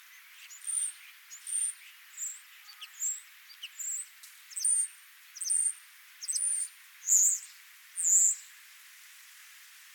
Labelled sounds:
Common Starling (Sturnus vulgaris)
- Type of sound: call
- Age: adult
- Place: Châlons-en-Champagne, Marne, Grand Est, France
- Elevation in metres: 90
- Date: 2021-03-19 17:30